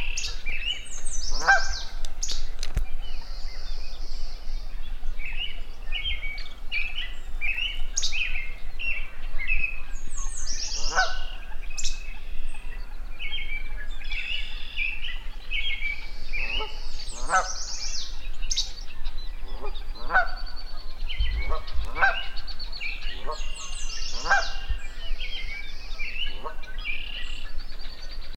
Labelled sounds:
Canada Goose (Branta canadensis)
- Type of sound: call